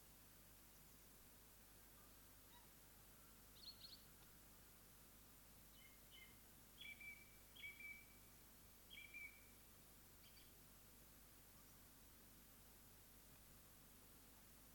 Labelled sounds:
Song Thrush (Turdus philomelos)
- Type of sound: song